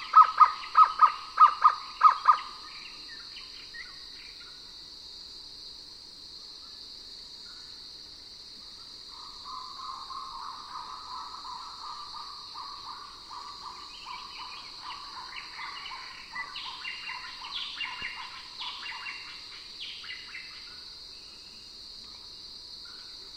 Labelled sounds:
Jungle Owlet (Glaucidium radiatum)
- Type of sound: call